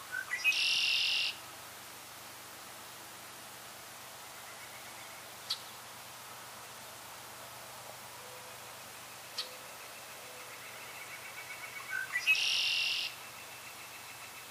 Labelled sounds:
Red-winged Blackbird (Agelaius phoeniceus)